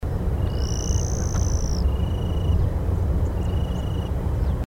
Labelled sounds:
Bay-capped Wren-Spinetail (Spartonoica maluroides)
- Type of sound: song
- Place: Pontal dos Pescadores, São José do Norte, Rio Grande do Sul, Brazil
- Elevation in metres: 0
- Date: 2013-08-21 07:00